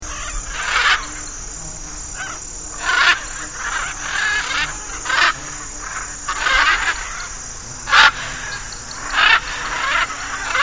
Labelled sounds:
Blue-and-yellow Macaw (Ara ararauna)
- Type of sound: flight call
- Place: Florida, Noel Kempff Mercado NP, Santa Cruz, Bolivia
- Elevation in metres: 200
- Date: 1993-04-20 18:05
- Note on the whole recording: Several parties of two to six birds on their way to the roost